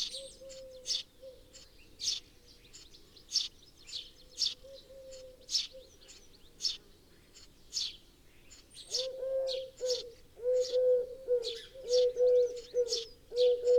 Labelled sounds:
Eurasian Tree Sparrow (Passer montanus)
- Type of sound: call